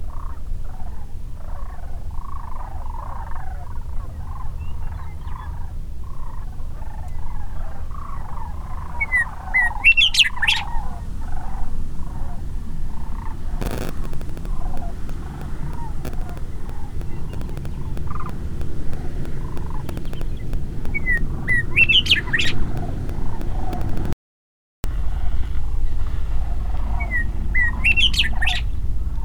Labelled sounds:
Western Meadowlark (Sturnella neglecta)
- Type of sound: song